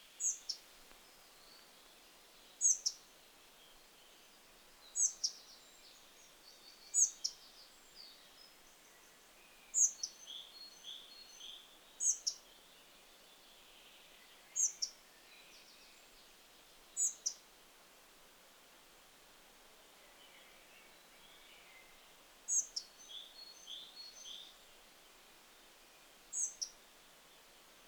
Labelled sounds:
Spotted Flycatcher (Muscicapa striata)
- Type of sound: alarm call
- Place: Stolowe Mts. National Park (near Kudowa-Zdrój), Kłodzko County, Lower Silesian Voivodeship, Poland
- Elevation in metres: 750
- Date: 2020-06-23 11:15